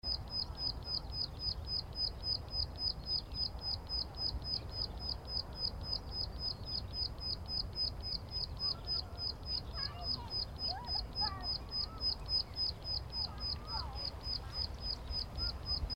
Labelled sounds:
Plain Prinia (Prinia inornata)
- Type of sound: song
- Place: Long Valley, China
- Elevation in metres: 0
- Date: 2019-03-17 11:30